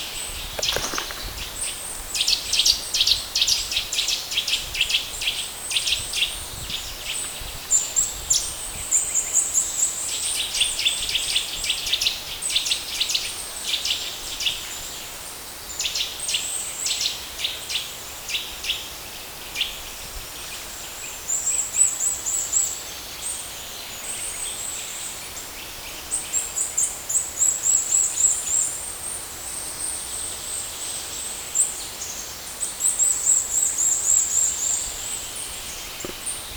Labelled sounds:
Eurasian Nuthatch (Sitta europaea)
- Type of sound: alarm call, call
- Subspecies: europaea
- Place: L'vivs'ka city council (near Vynnyky), Lviv Oblast, Ukraine
- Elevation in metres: 360
- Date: 2017-06-21 11:30